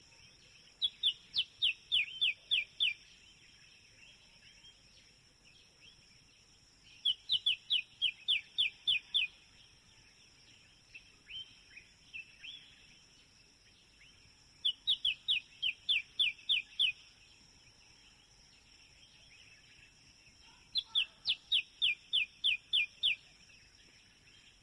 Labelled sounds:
Splendid Sunbird (Cinnyris coccinigastrus)
- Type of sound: song
- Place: Lower Hill, University of Ghana, Legon, Ghana
- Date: 1974-10-27